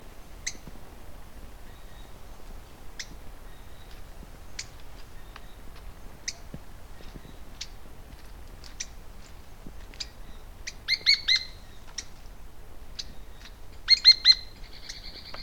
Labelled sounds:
Rufous Spinetail (Synallaxis unirufa)
- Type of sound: call, song
- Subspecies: meridana
- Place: Guaramacal NP, Trujillo, Venezuela
- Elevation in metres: 1600
- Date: 1997-12-29 08:00
- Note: ID certainty 100%. (Archiv. tape 62 side B track 26 seq. A)